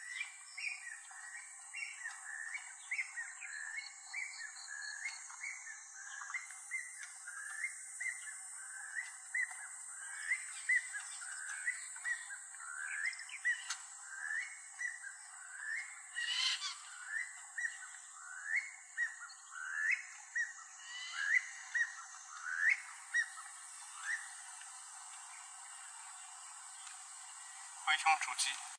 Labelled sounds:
Chinese Bamboo Partridge (Bambusicola thoracicus)
- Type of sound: song